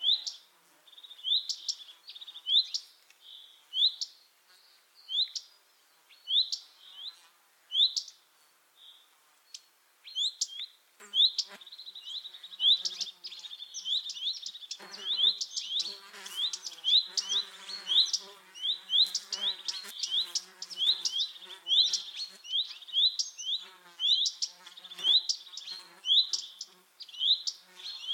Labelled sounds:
Common Redstart (Phoenicurus phoenicurus)
- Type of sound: alarm call